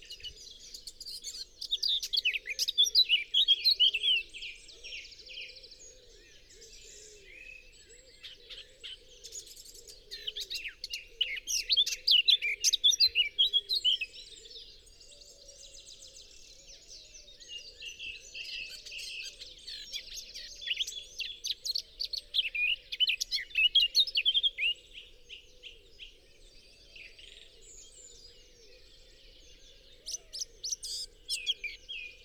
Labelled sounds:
Eurasian Blackcap (Sylvia atricapilla)
- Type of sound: song